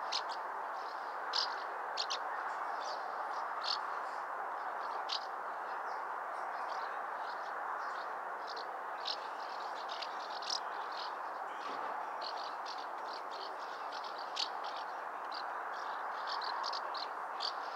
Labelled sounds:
Common House Martin (Delichon urbicum)
- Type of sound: flight call